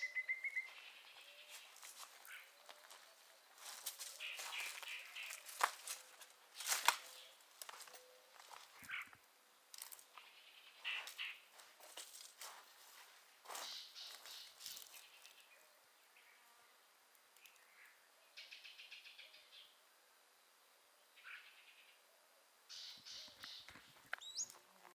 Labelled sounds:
Pacific-slope Flycatcher (Empidonax difficilis)
- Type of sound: call